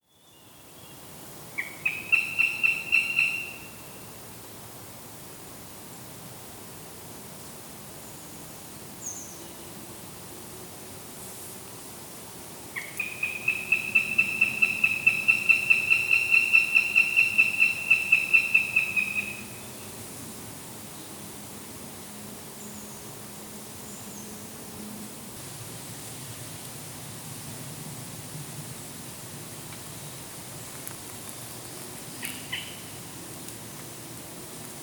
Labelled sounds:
Northern Goshawk (Accipiter gentilis)
- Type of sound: alarm call
- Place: Auderghem, Brussels, Belgium
- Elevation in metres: 110
- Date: 2013-07-20 11:30